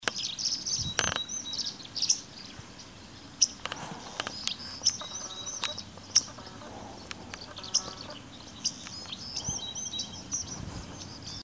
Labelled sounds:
Northern Waterthrush (Parkesia noveboracensis)
- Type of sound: call
- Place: Lakeview, Riverside County, California, United States
- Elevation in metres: 440
- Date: 2015-03-24 13:00